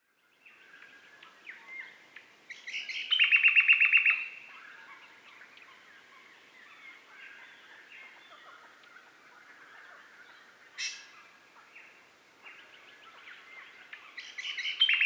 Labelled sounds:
Brown Honeyeater (Lichmera indistincta)
- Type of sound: song
- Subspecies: ocularis
- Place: Eurimbula, Gladstone Regional, Queensland, Australia
- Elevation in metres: 10
- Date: 2018-09-09 08:30